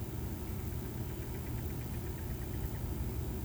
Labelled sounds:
Yellow-billed Cuckoo (Coccyzus americanus)
- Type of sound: call
- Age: adult
- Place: 3914 McKinley Street NW (Home 2022-Present), United States
- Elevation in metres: 100
- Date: 2023-06-05 03:00
- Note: Unmonitored NFC station. Long call